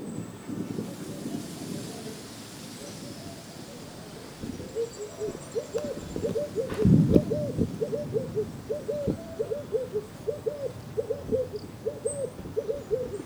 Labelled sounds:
Red-eyed Dove (Streptopelia semitorquata)
- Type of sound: song